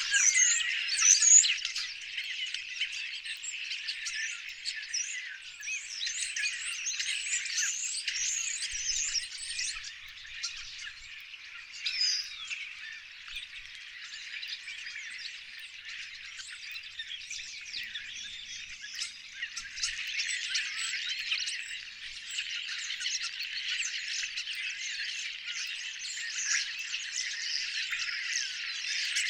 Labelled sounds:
Common Starling (Sturnus vulgaris)